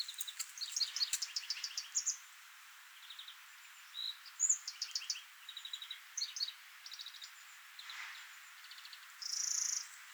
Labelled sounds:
European Greenfinch (Chloris chloris)
- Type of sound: song
- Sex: male
- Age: adult
- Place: Heidelberg, Karlsruhe, Baden-Württemberg, Germany
- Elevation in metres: 110
- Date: 2022-03-28 12:49